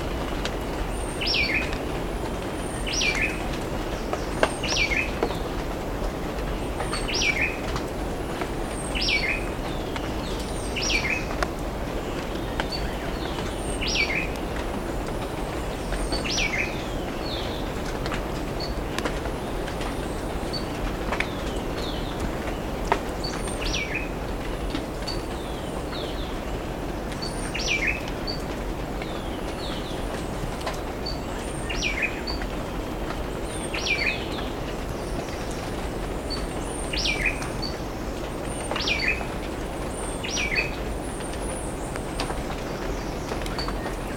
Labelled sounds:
Grey-breasted Wood Wren (Henicorhina leucophrys)